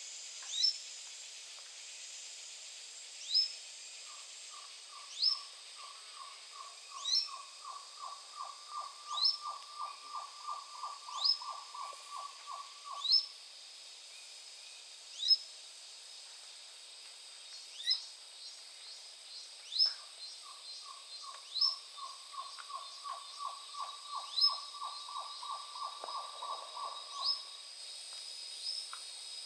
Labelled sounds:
Blue-crowned Manakin (Lepidothrix coronata)